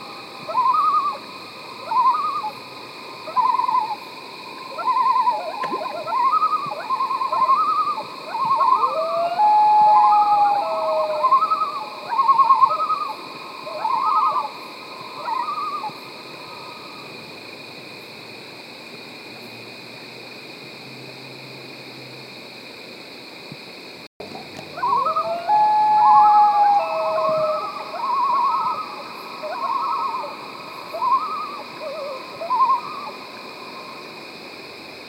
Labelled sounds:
Common Loon (Gavia immer)
- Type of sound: call
- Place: Echo Lake Road, Fayette, Kennebec County, Maine, United States
- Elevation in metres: 100
- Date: 2020-09-23 21:25
- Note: Wails and yodels by multiple common loons recorded at a distance of at least several hundred meters. Equipment: Sony PCM-M10, Sennheiser ME62, and a Telinga 22 inch parabola hand-held. Edits: trimmed and normalized to -3 dB